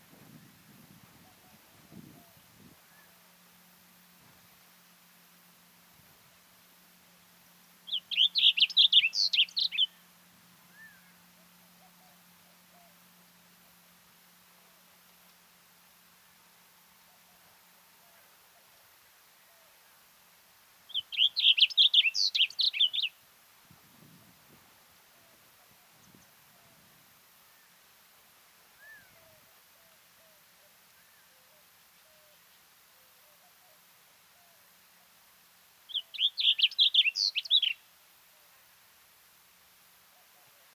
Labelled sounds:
Blue Grosbeak (Passerina caerulea)
- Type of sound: song